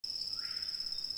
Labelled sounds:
Pale-browed Tinamou (Crypturellus transfasciatus)
- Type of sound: song
- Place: Loja, Ecuador
- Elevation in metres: 480
- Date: 2014-04-17 07:00